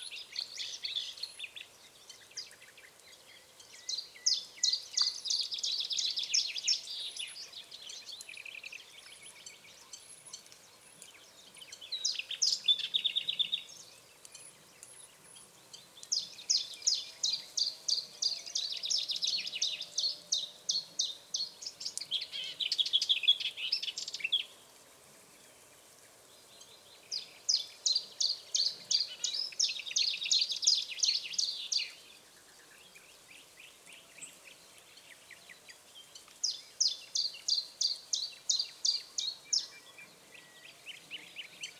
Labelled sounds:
Common Chiffchaff (Phylloscopus collybita)
- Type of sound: song